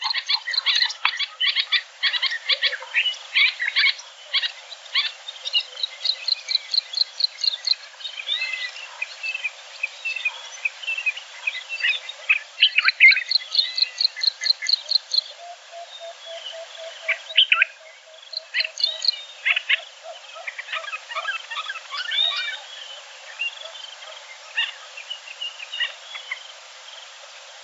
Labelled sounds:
African Red-eyed Bulbul (Pycnonotus nigricans)
- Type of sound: call
- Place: Klerksdorp, Southern DC, North West, South Africa
- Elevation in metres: 1400
- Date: 2019-01-06 06:00
- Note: Calling from low thorn tree